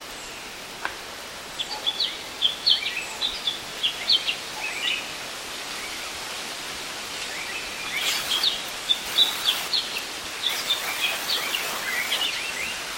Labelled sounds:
Jerdon's Leafbird (Chloropsis jerdoni)
- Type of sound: song
- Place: Kandy, Sri Lanka
- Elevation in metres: 600
- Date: 2014-12-11 06:30